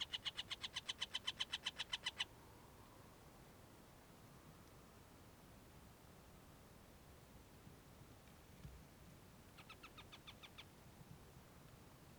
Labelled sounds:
Montagu's Harrier (Circus pygargus)